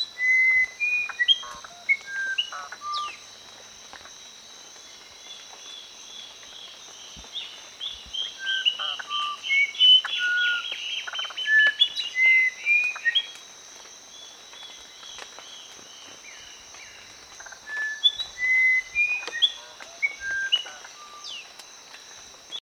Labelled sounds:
Musician Wren (Cyphorhinus arada)
- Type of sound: song